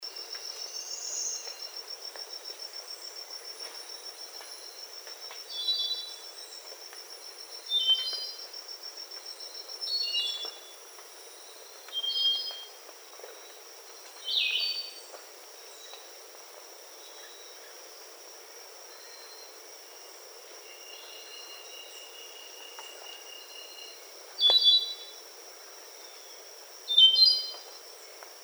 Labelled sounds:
Andean Solitaire (Myadestes ralloides)
- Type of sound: song
- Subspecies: plumbeiceps
- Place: 2.7km E Alto Tambo, Esmeraldas, Ecuador
- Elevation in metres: 890
- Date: 1997-07-29 07:05
- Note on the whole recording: Song in response to playback of itself (see previous cut) from a bird about 15-20m up